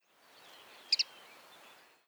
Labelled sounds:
Common Linnet (Linaria cannabina)
- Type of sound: flight call
- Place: Puise, Ridala Parish, Lääne maakond, Estonia
- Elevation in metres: 0
- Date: 2021-05-16 10:30